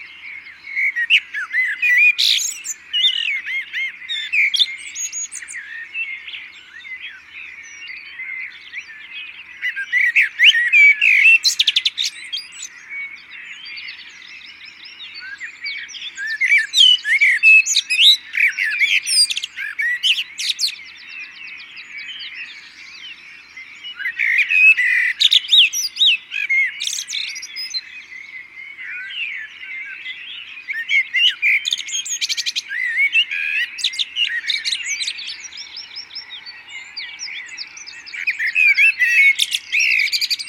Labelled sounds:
Common Blackbird (Turdus merula)
- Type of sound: song